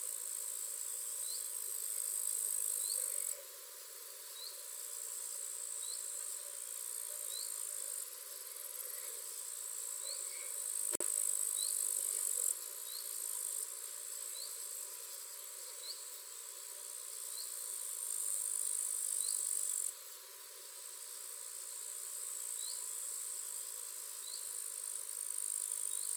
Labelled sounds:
Common Chiffchaff (Phylloscopus collybita)
- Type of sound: call